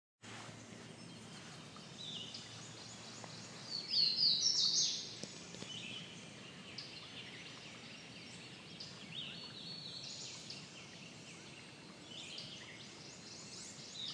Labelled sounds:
Swainson's Warbler (Limnothlypis swainsonii)
- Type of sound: song
- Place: Coldwater, DeSoto County, Mississippi, United States
- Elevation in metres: 90
- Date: 2015-04-18 09:30
- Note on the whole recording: Heard singing on nature trails at Arkabutla. Could not locate in the dense foliage